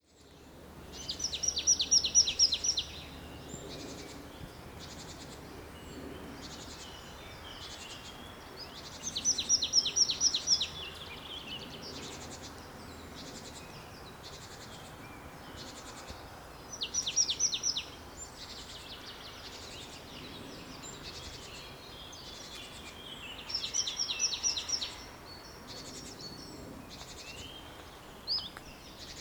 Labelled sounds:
Marsh Tit (Poecile palustris)
- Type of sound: song
- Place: Enzkreis (near Mühlacker), Karlsruhe, Baden-Württemberg, Germany
- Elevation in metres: 320
- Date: 2017-04-03 13:26